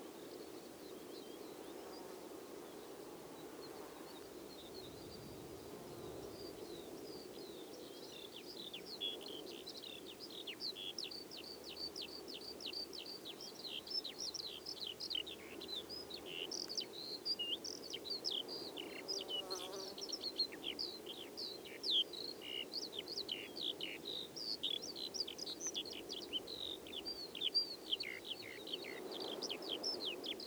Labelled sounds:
Eurasian Skylark (Alauda arvensis)
- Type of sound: song